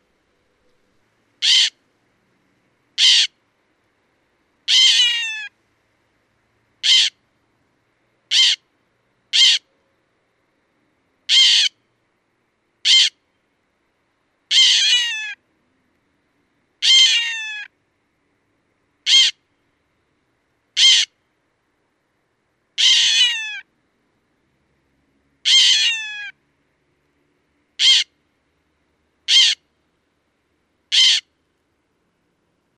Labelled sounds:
Corn Crake (Crex crex)